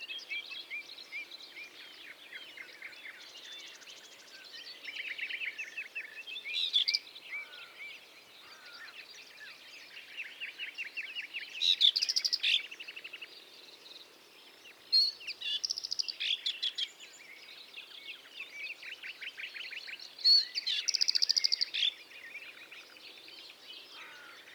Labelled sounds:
Common Whitethroat (Curruca communis)